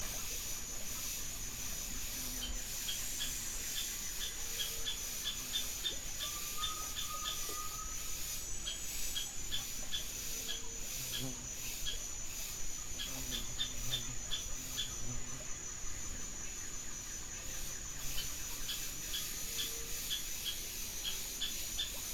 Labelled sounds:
Grey-capped Flycatcher (Myiozetetes granadensis)
- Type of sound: call, dawn song
- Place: Los Amigos research station, Peru
- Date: 2007-11-26 04:45
- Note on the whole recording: track T1578. Habitat: Riverine scrub. Weather: ?. Perch height: 1m. Distance to observer: 10m. Id-ed by: Voice. Sex of main vocalizer: ?. Number vocalizing: 1